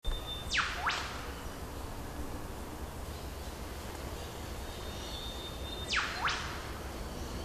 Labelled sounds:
Eastern Whipbird (Psophodes olivaceus)
- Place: Lambton, Newcastle City Council, New South Wales, Australia
- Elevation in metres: 30
- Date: 2022-10-07 11:06
- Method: in the hand
- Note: It might be an eastern wip bird?